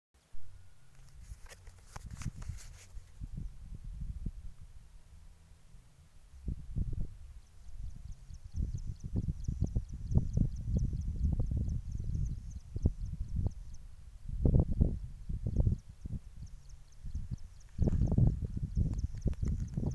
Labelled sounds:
Delicate Prinia (Prinia lepida)
- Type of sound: song
- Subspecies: stenvensi
- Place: Burha Mayang Par, Kamrup, Assam, India
- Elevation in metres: 50
- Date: 2019-01-26 10:30